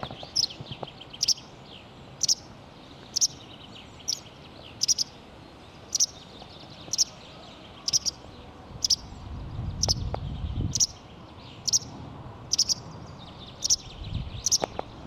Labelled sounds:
White Wagtail (Motacilla alba)
- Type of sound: call
- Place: Mykolaiv, Mykolaivs'kyi district, L'vivs'ka oblast, Ukraine
- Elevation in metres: 280
- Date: 2023-05-25 06:00